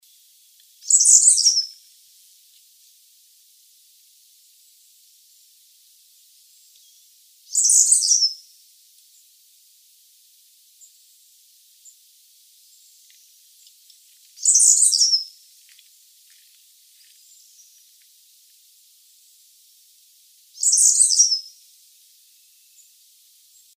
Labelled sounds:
Dull-colored Grassquit (Asemospiza obscura)
- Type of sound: song
- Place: Hacienda Limon, Lucma, Celendin, Peru
- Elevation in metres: 2300
- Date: 2010-12-20